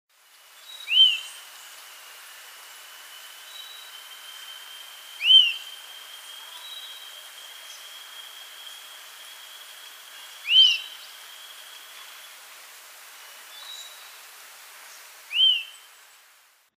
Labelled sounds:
Smoke-colored Pewee (Contopus fumigatus)
- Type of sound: song
- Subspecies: zarumae
- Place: Pichincha: Tandayapa ridge 3 km SSW Tandayapa, Ecuador
- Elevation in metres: 2250